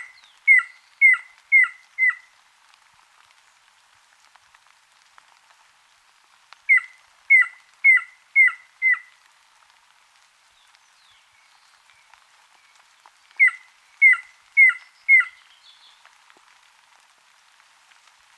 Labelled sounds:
Cajamarca Antpitta (Grallaria cajamarcae)
- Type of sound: song